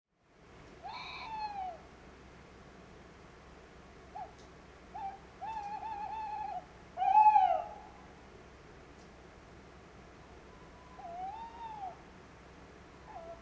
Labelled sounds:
Tawny Owl (Strix aluco)
- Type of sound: song
- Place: Cordes-sur-Ciel, Tarn, Occitanie, France
- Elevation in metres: 280
- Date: 2024-02-14 01:15
- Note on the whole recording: High-pass filtered. ls-p5 + esm aom5024